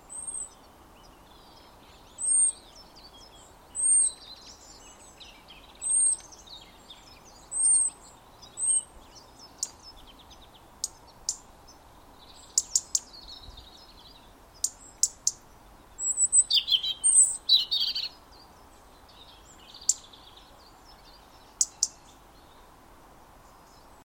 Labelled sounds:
European Robin (Erithacus rubecula)